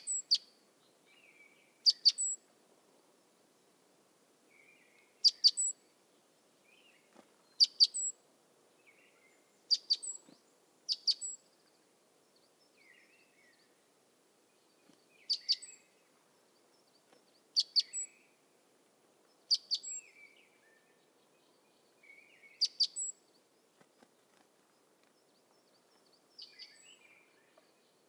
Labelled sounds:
Great Tit (Parus major)
- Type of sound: call